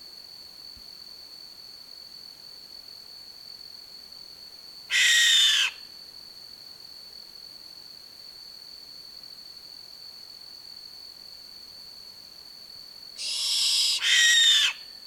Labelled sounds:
Eastern Barn Owl (Tyto javanica)